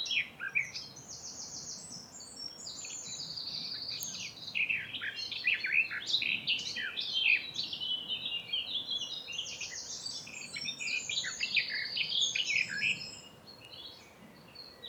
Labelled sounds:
Garden Warbler (Sylvia borin)
- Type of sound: song